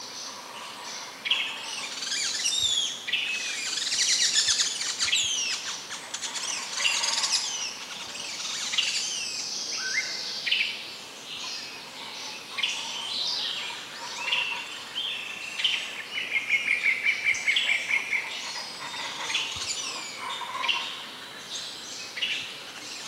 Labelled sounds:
Rose-throated Becard (Pachyramphus aglaiae)
- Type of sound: song
- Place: La Maria, Colima, Mexico
- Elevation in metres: 1200
- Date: 2002-03-27 11:00
- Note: ID certainty 100%. (Archiv. tape 142 side B track 47 seq. A)